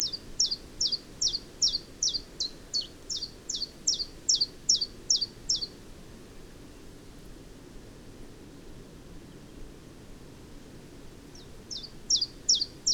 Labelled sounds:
Common Chiffchaff (Phylloscopus collybita)
- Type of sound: song
- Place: Ryedale District (near Helperthorpe), North Yorkshire, England, United Kingdom
- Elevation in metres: 80
- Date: 2017-06-17 06:29